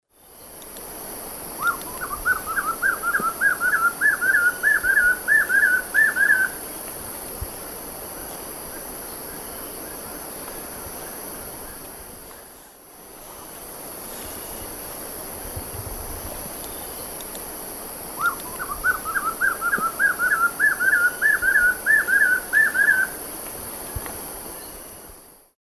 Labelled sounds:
Lyre-tailed Nightjar (Uropsalis lyra)
- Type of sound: song
- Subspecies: lyra
- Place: Napo: 5 km S of Baeza, Ecuador
- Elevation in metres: 1850
- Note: Moore et al. 2013: Bird Sounds of Ecuador DVD Looped with half natural interval